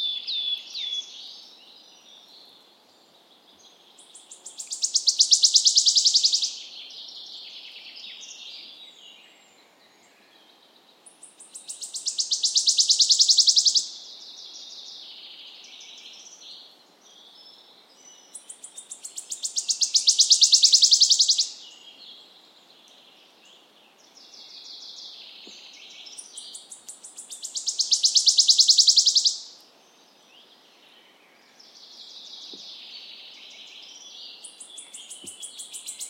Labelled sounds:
Wood Warbler (Phylloscopus sibilatrix)
- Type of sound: song